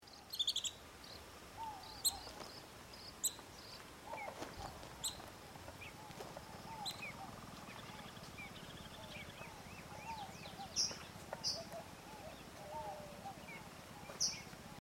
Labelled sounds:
Long-billed Dowitcher (Limnodromus scolopaceus)
- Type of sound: flight call
- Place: Salinera La Ostia, El Hato, depto. Valle, Honduras
- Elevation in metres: 10
- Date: 2013-04-07 10:00
- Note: The dowitcher gives a four-note call as it takes off and then several single notes in flight. Photos of this bird were posted to the eBird checklist